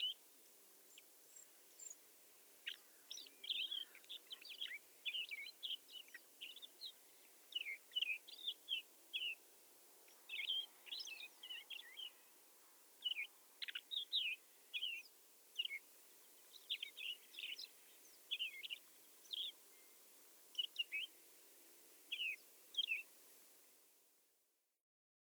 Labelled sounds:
Lapland Longspur (Calcarius lapponicus)